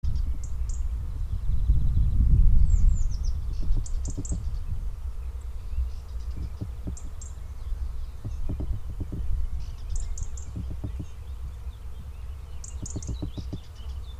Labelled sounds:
European Robin (Erithacus rubecula)
- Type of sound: call
- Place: lora del río, sevilla, andalucía, Spain
- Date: 2014-03-15